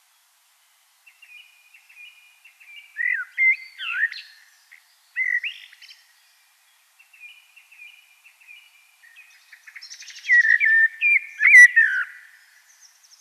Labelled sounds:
Common Blackbird (Turdus merula)
- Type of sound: song